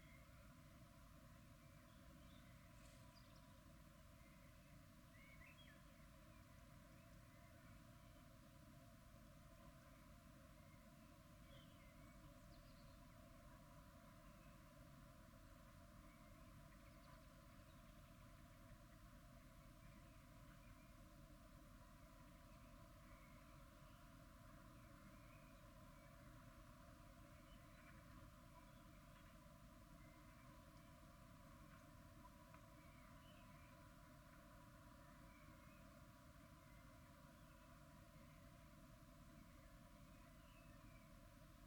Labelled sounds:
Common Blackbird (Turdus merula)